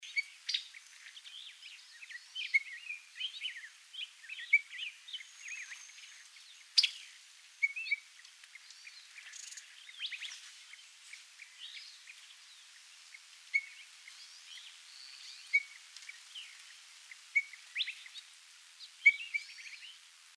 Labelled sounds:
Scott's Oriole (Icterus parisorum)
- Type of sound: call
- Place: Portal, Arizona, United States
- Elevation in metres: 1400
- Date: 2013-05-10 06:11